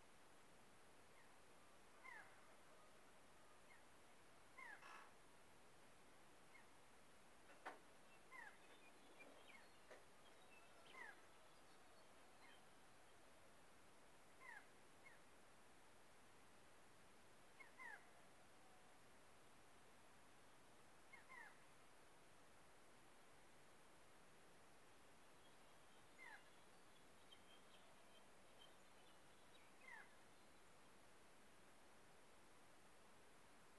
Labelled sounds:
Barred Forest Falcon (Micrastur ruficollis)
- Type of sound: call